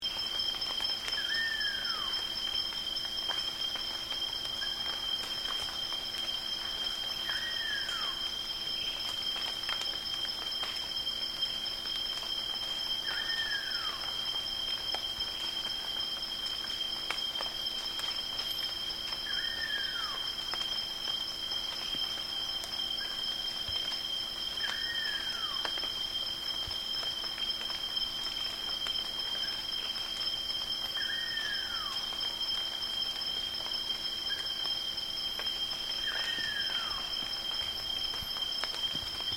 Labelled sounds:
Great Eared Nightjar (Lyncornis macrotis)
- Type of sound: song
- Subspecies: macrotis
- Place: Mindanao; Zamboanga, Pasonanca Watershed Reserve, Cabonegro, Philippines
- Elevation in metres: 600
- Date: 2009-12-10
- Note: Previously published on AVoCet as AV10927. Certainty: 100%. ID determined by: not specifically indicated; recordist normally sees birds recorded and indicates if any question. GPS: estimate from Google Earth